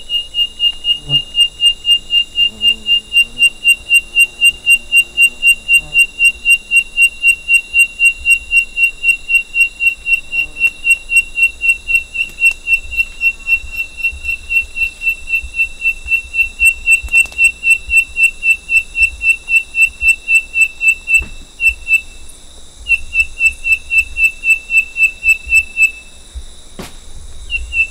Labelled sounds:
Olive-green Camaroptera (Camaroptera chloronota)
- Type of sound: song